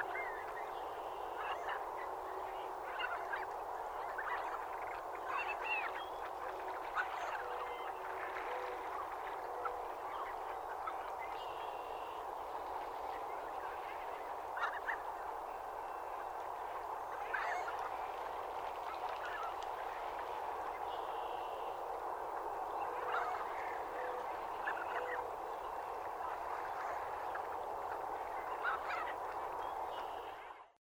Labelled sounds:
Canvasback (Aythya valisineria)
- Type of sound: call